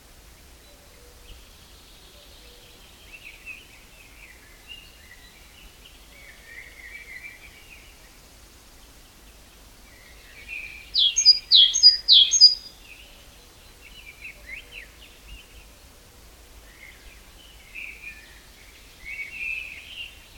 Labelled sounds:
Great Tit (Parus major)
- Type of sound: song